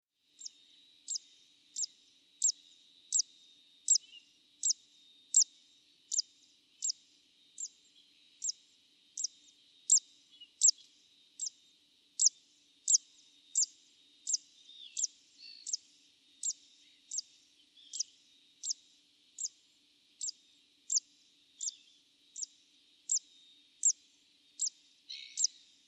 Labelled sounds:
Zitting Cisticola (Cisticola juncidis)
- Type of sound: song
- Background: (Achtergrond: Kokmeeuw)
- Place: Zeebrugge Achterhaven West-Vlaanderen, Belgium
- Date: 2007-05-20 10:40